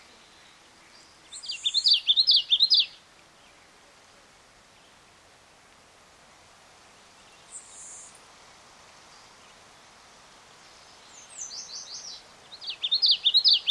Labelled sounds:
Common Yellowthroat (Geothlypis trichas)
- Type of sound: song
- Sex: male
- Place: Foam Lake No. 276 (near Margo), Division No. 10, Saskatchewan, Canada
- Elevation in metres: 550
- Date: 2014-06-13 08:26
- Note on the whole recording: COYE singing from low shrub. Same individual as XC191990. Recorded with Sennheiser ME66/K6 and Olympus LS-14. Modifications: HPF 800